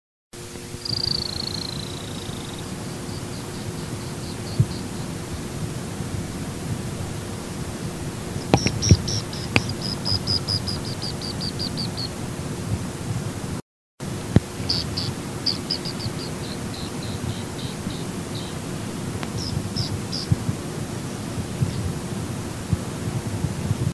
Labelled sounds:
Rusty-vented Canastero (Asthenes dorbignyi)
- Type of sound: daysong, stuttersong
- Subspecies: consobrina
- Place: La Paz: La Paz Canyon 3200 m, Bolivia
- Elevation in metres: 3200
- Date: 1987-04-26
- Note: Ref. tape 5A4-,,,,-15